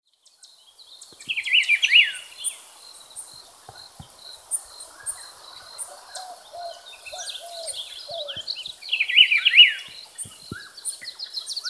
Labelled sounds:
Rufous-browed Peppershrike (Cyclarhis gujanensis)
- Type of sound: song
- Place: Montaña Ojo de Agua, San Marcos de Colón, Choluteca, Honduras
- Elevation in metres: 1300
- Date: 2014-05-17 06:30